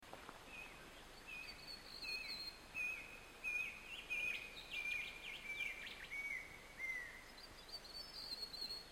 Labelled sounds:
Brush Cuckoo (Cacomantis variolosus)
- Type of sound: call
- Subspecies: variolosus
- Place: Bunyip State Park, Australia
- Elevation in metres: 140
- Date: 2016-11-27 10:30
- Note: A bird calling from trees